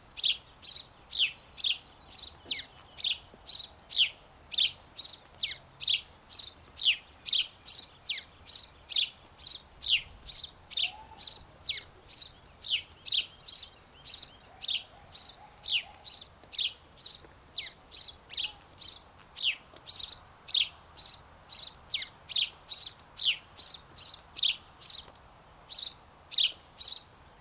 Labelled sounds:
House Sparrow (Passer domesticus)